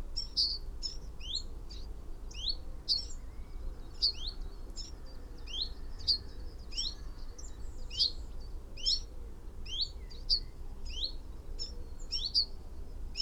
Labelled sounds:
Common Chiffchaff (Phylloscopus collybita)